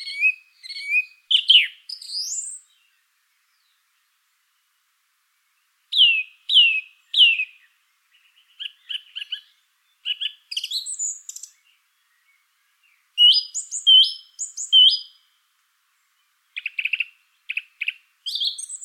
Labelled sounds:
Song Thrush (Turdus philomelos)
- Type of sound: song